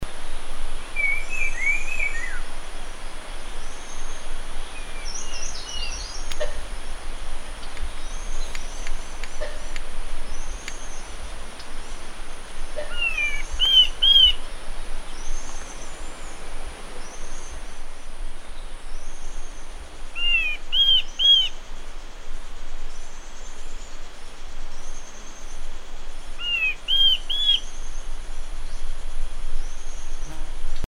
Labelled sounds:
Sikkim Wedge-billed Babbler (Stachyris humei)
- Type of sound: song
- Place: Eaglenest Wildlife Sanctuary, Arunachal Pradesh, India
- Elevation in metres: 1300
- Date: 2011-04-21 14:25
- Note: This is Sikkim Wedge-billed Wren-Babbler